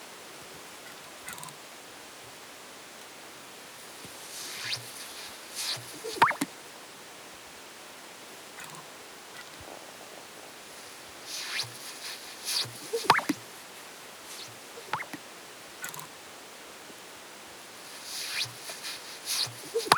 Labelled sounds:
Sage Grouse (Centrocercus urophasianus)
- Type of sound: call, display sounds
- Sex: male
- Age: adult
- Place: Coalmont, Jackson County, Colorado, United States
- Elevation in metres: 2600
- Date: 2021-04-14 05:30